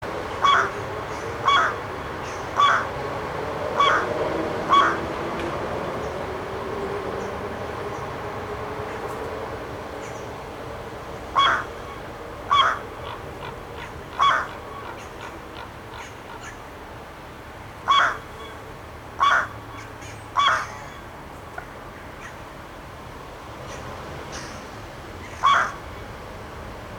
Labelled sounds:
Rook (Corvus frugilegus)
- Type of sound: call
- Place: Cheboksary, gorod Cheboksary, Республика Чувашская - Чувашия, Russian Federation
- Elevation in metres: 190
- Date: 2014-09-01 12:30